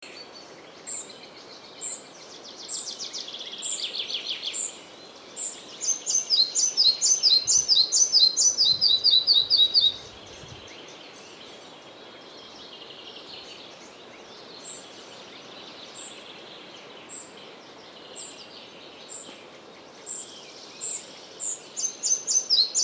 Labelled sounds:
Red-breasted Flycatcher (Ficedula parva)
- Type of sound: call, song
- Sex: male
- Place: Ottenby, Öland, Sweden
- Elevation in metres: 10
- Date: 2014-05-23 04:30